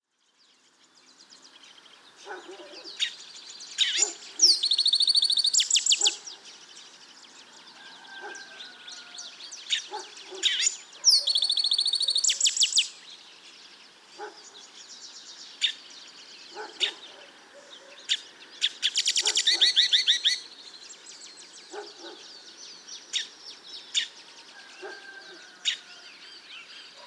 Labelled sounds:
White-throated Towhee (Melozone albicollis)
- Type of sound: song
- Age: adult
- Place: Santa Cruz Xoxocotlán, Santa Cruz Xoxocotlán, Oaxaca, Mexico
- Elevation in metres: 1500
- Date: 2020-08-23 07:00
- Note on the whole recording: Bird singing within the tree canopy at 25 m approximately. Vegetation type: Suburban. Equipment: Tascam DR-40 and Ornitronik 23" Parabolic Microphone. High-pass filter applied